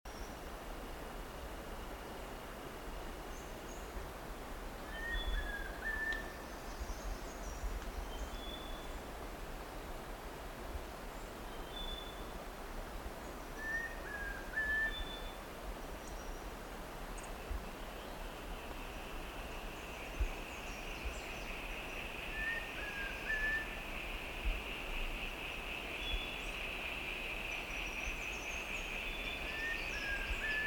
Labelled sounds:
Chestnut-crowned Antpitta (Grallaria ruficapilla)
- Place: Vereda Carrizal, Sisavita, Colombia
- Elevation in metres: 2000
- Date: 1996-03-05